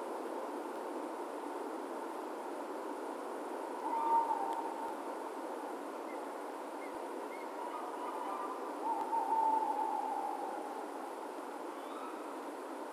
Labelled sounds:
Tawny Owl (Strix aluco)